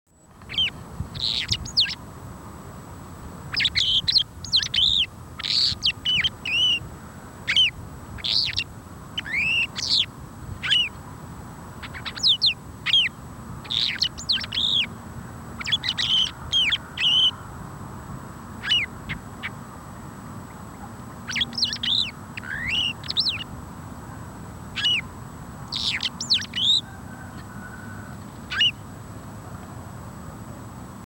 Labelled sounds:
Yellow-rumped Marshbird (Pseudoleistes guirahuro)
- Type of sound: call, song
- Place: Dunas, área de proteção ambiental, Las Acácias - Pelotas, Rio Grande do Sul, Brazil
- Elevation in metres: 0
- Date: 2008-07-13 10:38